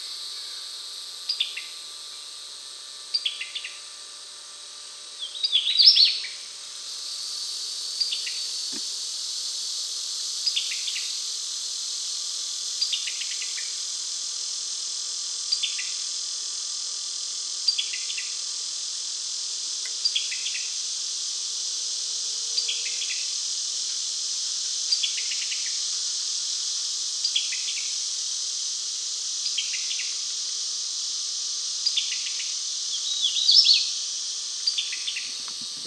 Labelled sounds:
Hooded Warbler (Setophaga citrina)
- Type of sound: song